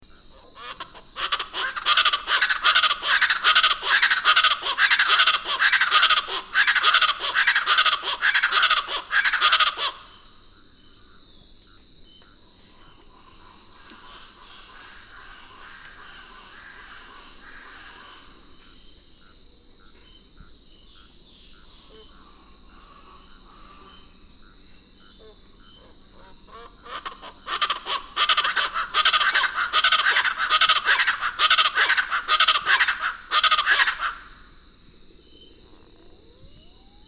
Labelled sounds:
Speckled Chachalaca (Ortalis guttata)
- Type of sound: song
- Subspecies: guttata
- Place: El Para, east of Archidona, Napo, Ecuador
- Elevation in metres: 750
- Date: 2011-01-24 09:50